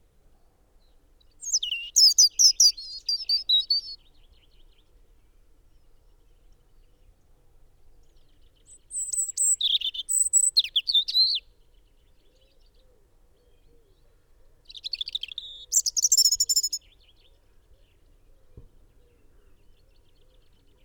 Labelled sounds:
European Robin (Erithacus rubecula)
- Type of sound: song